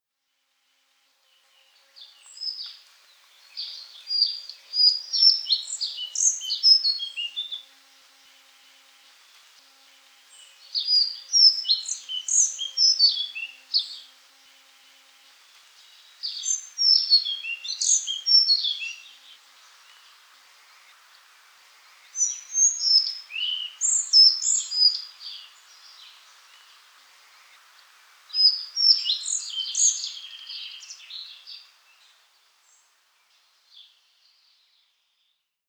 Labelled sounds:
Collared Flycatcher (Ficedula albicollis)
- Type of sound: song
- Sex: male
- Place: Vierhouten, Nunspeet, Gelderland, Netherlands
- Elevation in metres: 40
- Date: 2018-05-14 09:14
- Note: same individual as XC415371